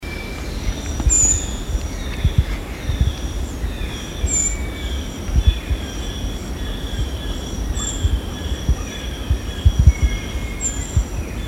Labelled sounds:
Mottled Flowerpecker (Dicaeum tristrami)
- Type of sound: call
- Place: Solomon Islands Tawaitara 3 km E Kirakira, Makira, Solomon Islands
- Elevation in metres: 20
- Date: 2006-11-24 06:50